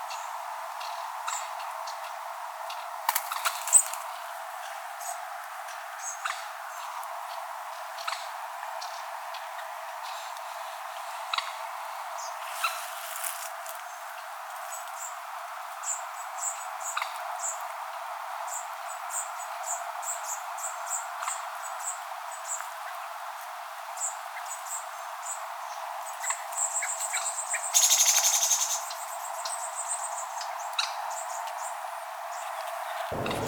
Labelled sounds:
Common Moorhen (Gallinula chloropus)
- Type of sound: alarm call